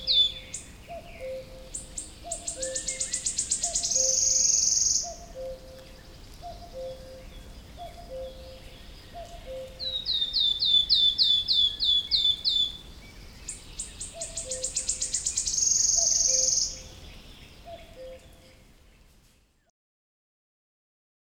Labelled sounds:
Wood Warbler (Phylloscopus sibilatrix)
- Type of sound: song